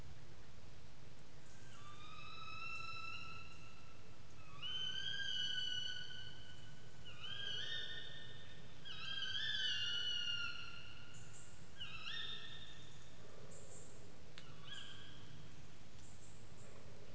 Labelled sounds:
Tawny Owl (Strix aluco)
- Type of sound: call
- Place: Lozorno, Malacky District, Bratislava Region, Slovakia
- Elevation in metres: 440
- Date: 2023-10-12 18:30
- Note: calls of owls from the mixed spruce-beech forest